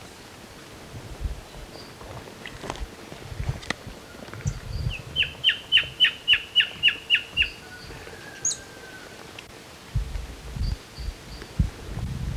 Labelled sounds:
Rufous-breasted Antpitta (Grallaricula leymebambae)
- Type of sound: song